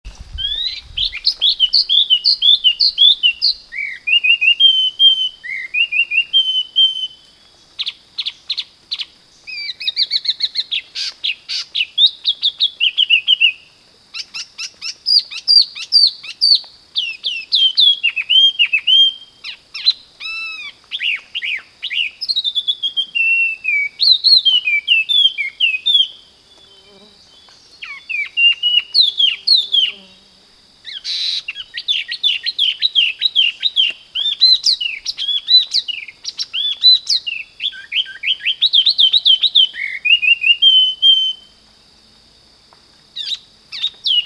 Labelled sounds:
Spot-throated Babbler (Pellorneum albiventre)
- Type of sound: song
- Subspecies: cinnamomeum
- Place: Doi Ang Khang, Fang District, Chiang Mai, Thailand
- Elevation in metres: 1600
- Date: 2017-06-08 09:30